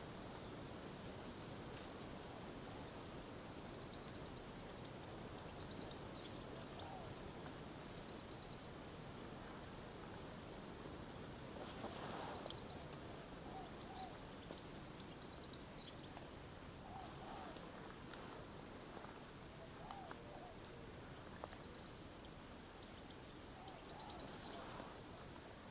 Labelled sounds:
Scrub Euphonia (Euphonia affinis)